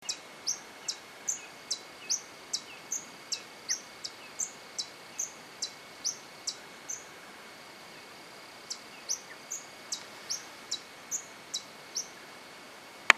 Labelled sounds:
White-vented Violetear (Colibri serrirostris)
- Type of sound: song
- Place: Porto Estrela, Mato Grosso, Brazil
- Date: 2017-08-28 06:30